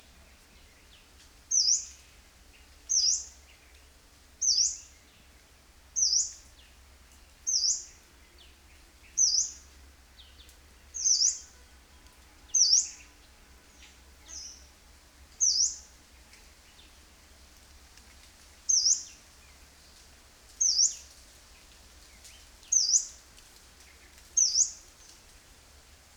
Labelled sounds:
Yellow-browed Warbler (Phylloscopus inornatus)
- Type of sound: call
- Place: Wat Preah Dak area, Siem Reap, Cambodia
- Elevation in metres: 30
- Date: 2012-01-23 09:55